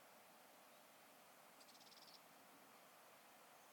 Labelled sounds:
Cetti's Warbler (Cettia cetti)
- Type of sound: alarm call, call
- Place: Tarragonès (near Vilaseca), Tarragona, Cataluña, Spain
- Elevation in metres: 20
- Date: 2021-12-23 09:00